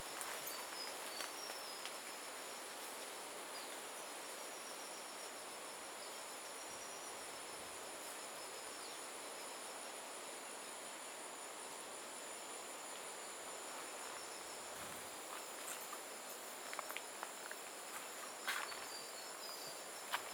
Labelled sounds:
Grey Fantail (Rhipidura albiscapa)
- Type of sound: song
- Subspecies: brenchleyi
- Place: Ilvualam plantation, Vanuatu
- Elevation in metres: 22
- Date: 2020-12-10 15:59